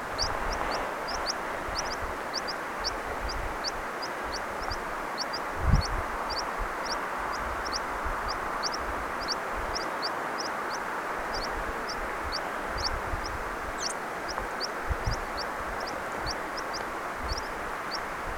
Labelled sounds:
Buff-bellied Pipit (Anthus rubescens)